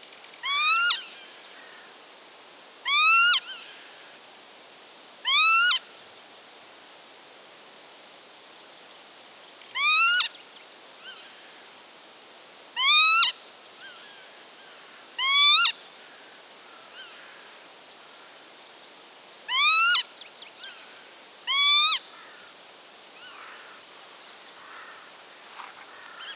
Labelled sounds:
Northern Lapwing (Vanellus vanellus)
- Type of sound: alarm call